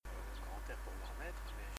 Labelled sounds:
Tawny Pipit (Anthus campestris)
- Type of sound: flight call
- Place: FRAMERIES Place (near Frameries), Hainaut, Wallonie, Belgium
- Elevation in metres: 100
- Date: 2019-09-14 06:30
- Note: j'aurai dit un bec croisé...?